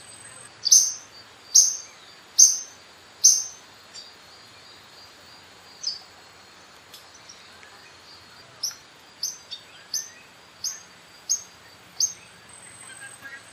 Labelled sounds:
Yellow-browed Tody-Flycatcher (Todirostrum chrysocrotaphum)
- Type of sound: song
- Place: Iranduba, Amazonas, Brazil
- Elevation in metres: 40
- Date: 2019-08-04 10:36